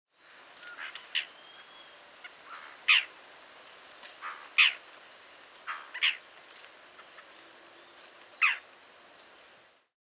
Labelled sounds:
Blackish Antbird (Cercomacroides nigrescens)
- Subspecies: nigrescens